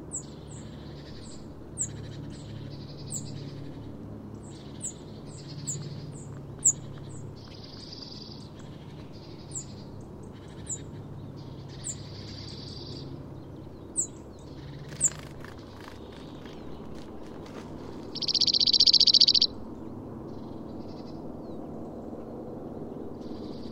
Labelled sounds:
Cirl Bunting (Emberiza cirlus)